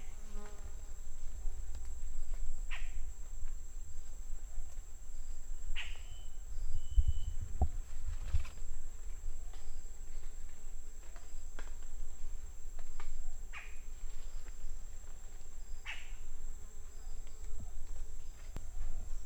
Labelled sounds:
Black-tipped Cotinga (Carpodectes hopkei)
- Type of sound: call